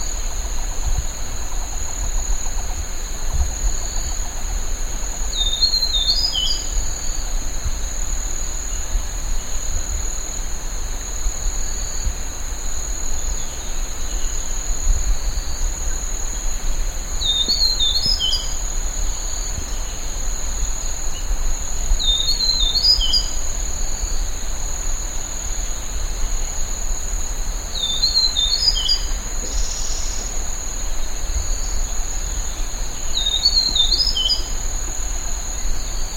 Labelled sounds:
Huet's Fulvetta (Alcippe hueti)
- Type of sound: song